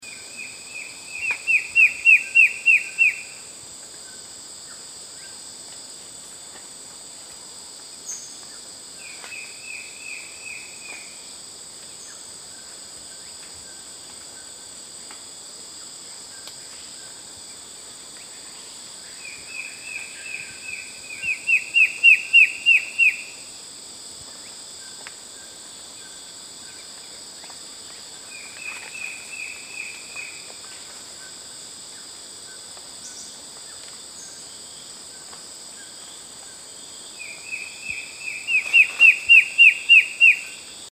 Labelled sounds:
Black-headed Antbird (Percnostola rufifrons)
- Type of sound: song
- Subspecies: rufifrons
- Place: Saül, French Guiana
- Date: 2010-02-13 14:30
- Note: female in foreground, male in background